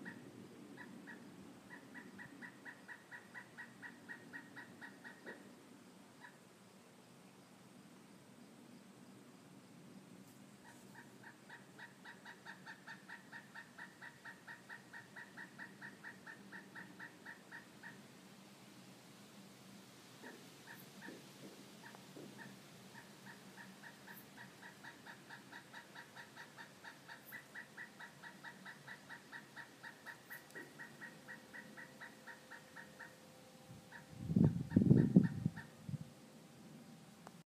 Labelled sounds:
Pileated Woodpecker (Dryocopus pileatus)
- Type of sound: call